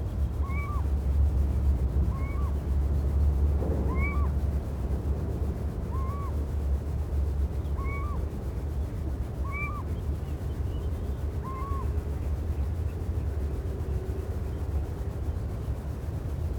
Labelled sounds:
Little Owl (Athene noctua)
- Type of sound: call